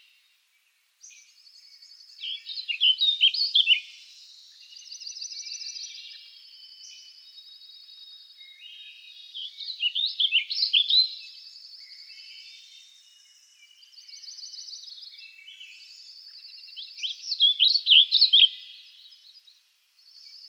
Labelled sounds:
Warbling Vireo (Vireo gilvus)
- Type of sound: song